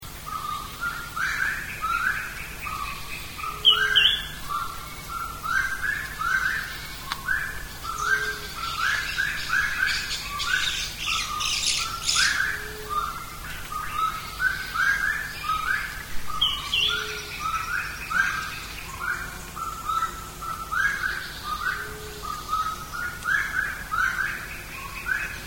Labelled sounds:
Slaty-breasted Wood Rail (Aramides saracura)
- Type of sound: song
- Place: Parque do Zizo, Sao Paulo State, Brazil
- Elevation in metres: 630
- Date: 2005-11-20 7:50
- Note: a duetting pair